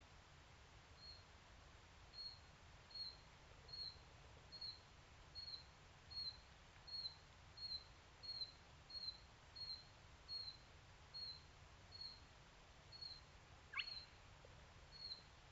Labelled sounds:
Bluethroat (Luscinia svecica)
- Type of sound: song
- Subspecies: volgae
- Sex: male
- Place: Poretskiy rayon, Chuvashia, Russian Federation
- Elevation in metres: 80
- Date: 2013-04-20 21:30
- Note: imitation Luscinia luscinia calls